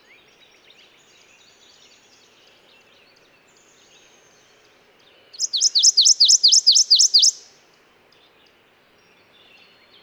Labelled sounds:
Prothonotary Warbler (Protonotaria citrea)
- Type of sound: song